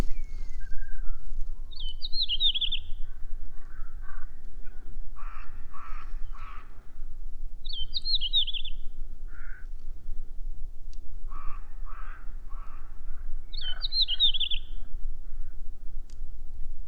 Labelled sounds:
Red-flanked Bluetail (Tarsiger cyanurus)
- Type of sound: song
- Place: Bogdain Khid, Bayanzu'rx, Ulaanbaatar, Mongolia
- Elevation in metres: 1800
- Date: 2023-05-21 17:42